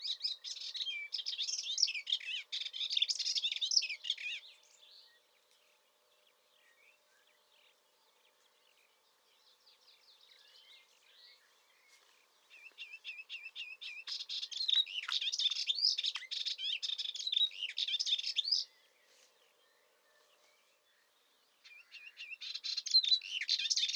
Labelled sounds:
Melodious Warbler (Hippolais polyglotta)
- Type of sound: song